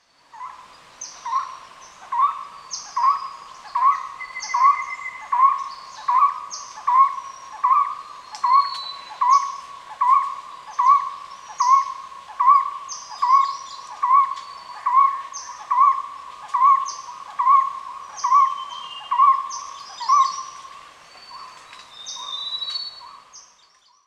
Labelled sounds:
Golden-throated Barbet (Psilopogon franklinii)
- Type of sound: song
- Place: Upper Border Police Checkpoint, Doi Lang, Thailand
- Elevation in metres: 2000
- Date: 2016-03-05 08:30